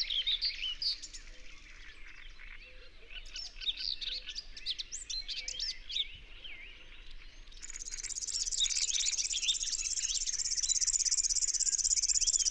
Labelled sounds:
River Warbler (Locustella fluviatilis)
- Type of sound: song